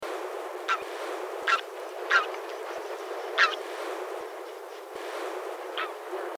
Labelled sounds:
Swan Goose (Anser cygnoides)
- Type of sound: flight call
- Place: UB Ponds (sewage works) Ulaanbaatar, Mongolia
- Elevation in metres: 1300
- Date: 2013-05-09 16:00